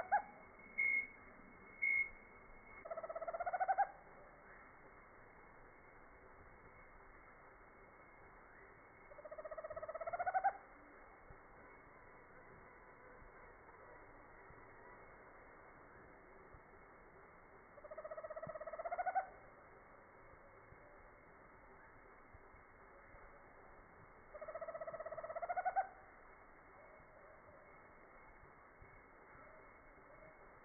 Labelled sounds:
Tropical Screech Owl (Megascops choliba)
- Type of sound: song